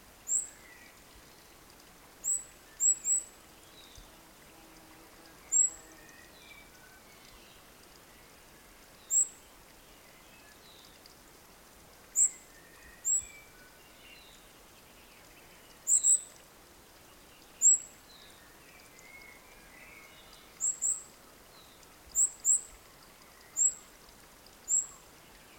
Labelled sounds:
Goldcrest (Regulus regulus)
- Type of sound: call